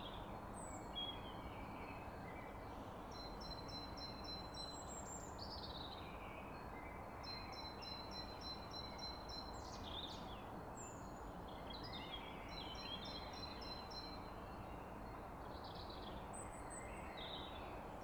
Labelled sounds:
Great Tit (Parus major)
- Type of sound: song